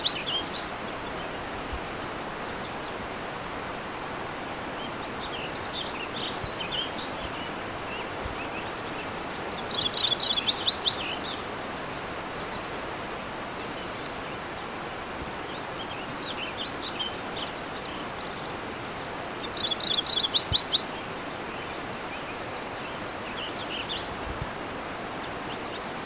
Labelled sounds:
MacGillivray's Warbler (Geothlypis tolmiei)
- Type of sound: song